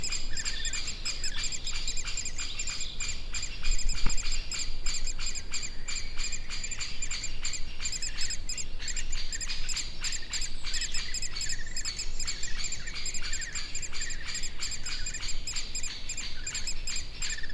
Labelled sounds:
Great Spotted Woodpecker (Dendrocopos major)
- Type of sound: alarm call, begging call
- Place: Gmina Komańcza, Sanok County, Województwo podkarpackie, Poland
- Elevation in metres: 550
- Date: 2018-06-25 11:30
- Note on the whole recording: nest hole in dead and break spruce